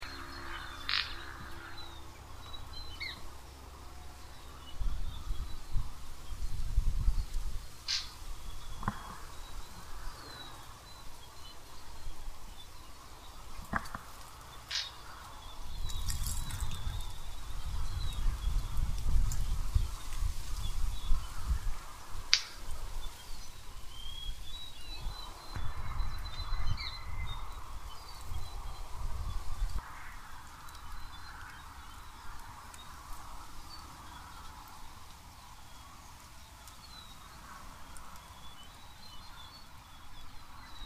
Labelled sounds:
White-bearded Manakin (Manacus manacus)
- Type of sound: song
- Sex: male
- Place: Quebrada la Honda, zona 3, Ibagué, Tolima, Colombia
- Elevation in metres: 850
- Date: 2017-07-21 12:42
- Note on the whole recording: Borde de bosque con sotobosque denso